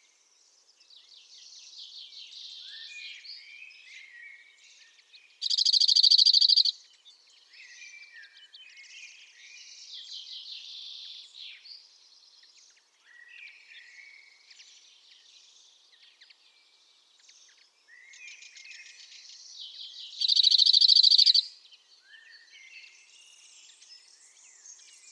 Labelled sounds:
Cirl Bunting (Emberiza cirlus)
- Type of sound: song